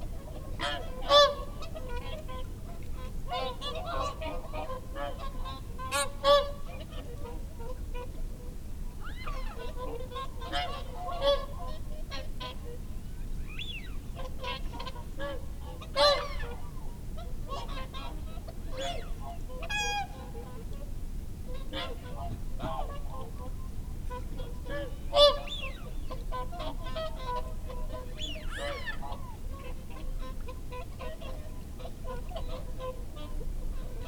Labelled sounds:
Whooper Swan (Cygnus cygnus)